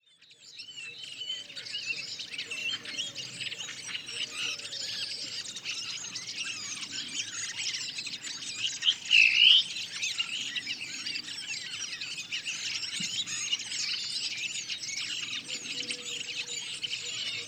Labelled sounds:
Redwing (Turdus iliacus)
- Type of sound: song
- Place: Stift am Grenzbach/Nebelberg, Rohrbach, Oberösterreich, Austria
- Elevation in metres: 650
- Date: 2023-04-09 17:00